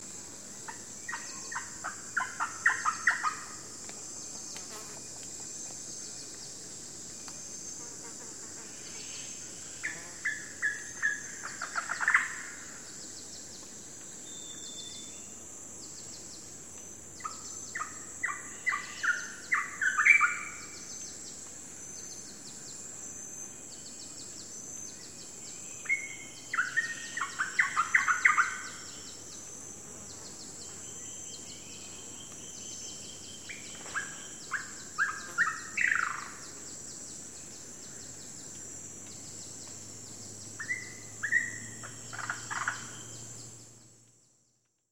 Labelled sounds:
Western Nicator (Nicator chloris)
- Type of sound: song
- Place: Parc National du Banco, Ivory Coast
- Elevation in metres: 30
- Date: 2019-12-17 11:00